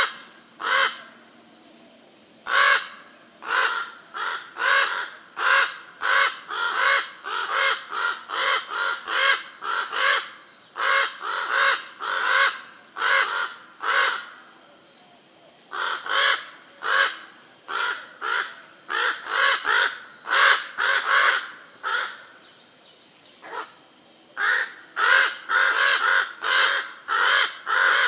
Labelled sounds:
Northern Raven (Corvus corax)
- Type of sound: alarm call